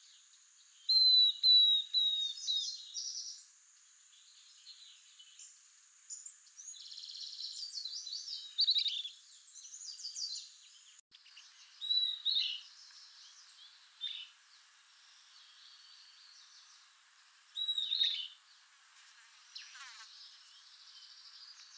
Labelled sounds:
Northern Beardless Tyrannulet (Camptostoma imberbe)